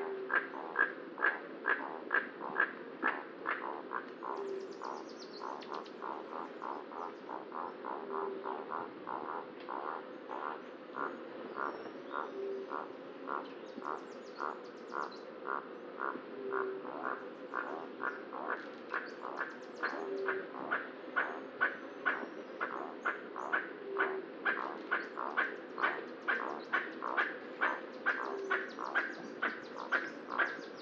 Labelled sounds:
White-throated Toucanet (Aulacorhynchus albivitta)
- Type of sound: call